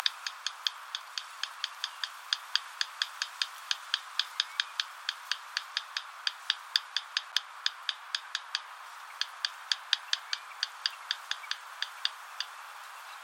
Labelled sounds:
Yellow Rail (Coturnicops noveboracensis)
- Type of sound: song
- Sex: female
- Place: Dover, Kent County, Delaware, United States
- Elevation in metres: 0
- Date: 2019-04-27 22:00